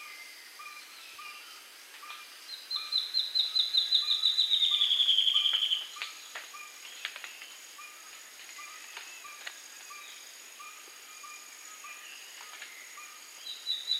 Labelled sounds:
Rufous-faced Antbird (Myrmelastes rufifacies)
- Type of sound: song